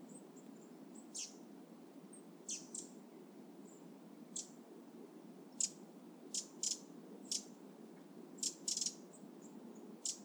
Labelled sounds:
Marsh Tit (Poecile palustris)
- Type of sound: call